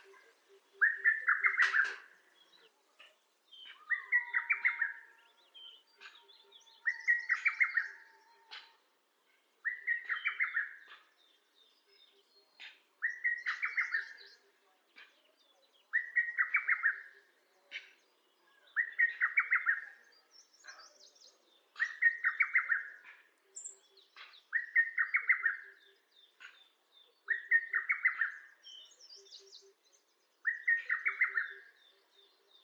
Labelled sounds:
Lesser Cuckoo (Cuculus poliocephalus)
- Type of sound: song